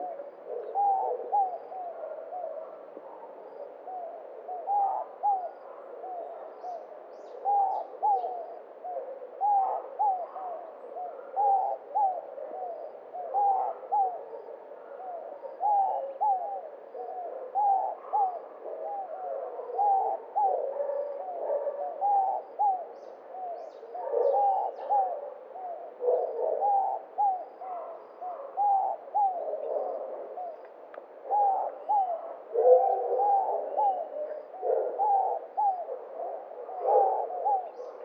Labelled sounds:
Inca Dove (Columbina inca)
- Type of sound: song
- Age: adult
- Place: Tres de Mayo, Emiliano Zapata, Morelos, Mexico
- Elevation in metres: 1500
- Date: 2020-07-26 08:00